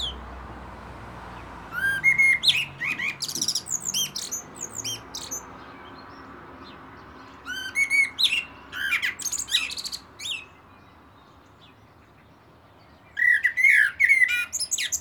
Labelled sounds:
Common Blackbird (Turdus merula)
- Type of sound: song